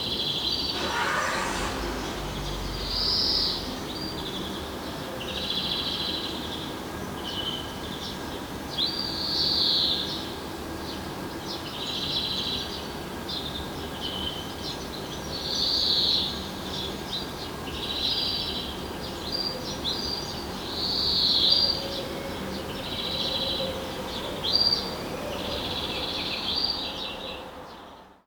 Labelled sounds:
European Greenfinch (Chloris chloris)
- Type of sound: song